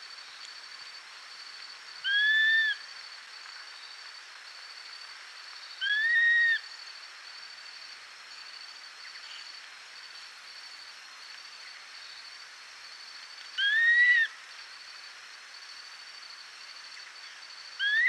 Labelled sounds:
Dusky-capped Flycatcher (Myiarchus tuberculifer)
- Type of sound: call